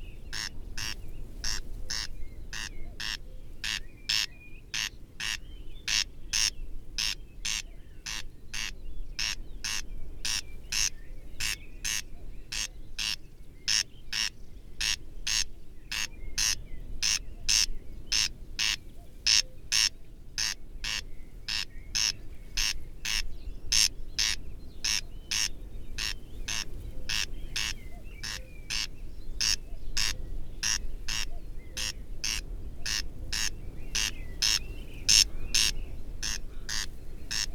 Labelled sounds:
Corn Crake (Crex crex)
- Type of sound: song